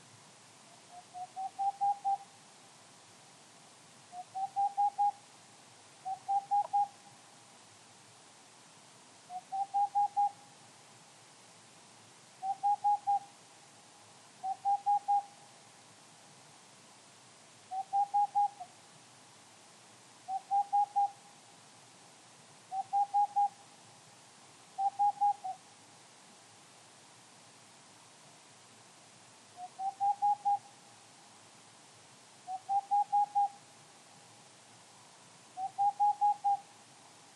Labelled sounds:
Boreal Owl (Aegolius funereus)
- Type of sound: song